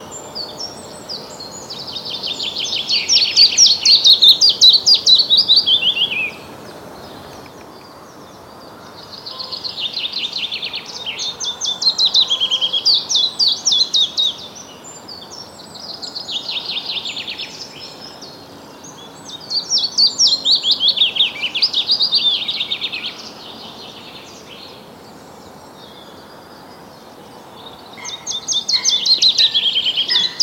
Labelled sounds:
Willow Warbler (Phylloscopus trochilus)
- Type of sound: aberrant
- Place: Arrondissement Antwerpen (near Essen), Antwerpen, Vlaams Gewest, Belgium
- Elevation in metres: 20
- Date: 2022-04-16 10:00